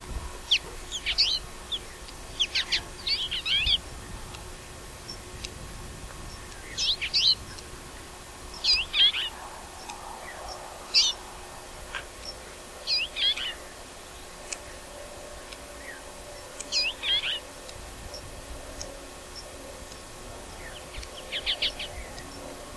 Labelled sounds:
Twite (Linaria flavirostris)
- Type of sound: call
- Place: Haixi, Qinghai, China
- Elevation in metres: 3300
- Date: 2014-07-03 08:30